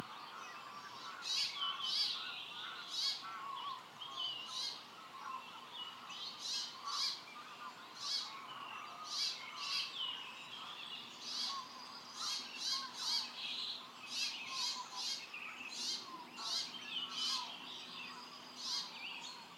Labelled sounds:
Brambling (Fringilla montifringilla)
- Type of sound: call
- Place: Gmina Urszulin (near Wólka Wytycka), Włodawa County, Lublin Voivodeship, Poland
- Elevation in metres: 170
- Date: 2024-03-21 05:00